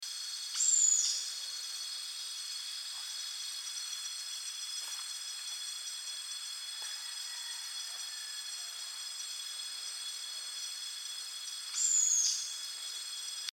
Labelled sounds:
Scale-feathered Malkoha (Dasylophus cumingi)
- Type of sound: call
- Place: Mount Makiling, Luzon, Philippines
- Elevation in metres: 600
- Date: 2010-04-09